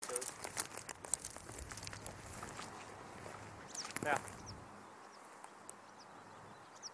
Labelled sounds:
Western Yellow Wagtail (Motacilla flava)
- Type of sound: flight call
- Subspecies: flava
- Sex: male
- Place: Vodskov, Aalborg Municipality, North Denmark Region, Denmark
- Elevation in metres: 0
- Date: 2014-05-04 14:45
- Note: Call of male flava with white throat and darkish ear coverts thus somewhat resembling ssp. iberia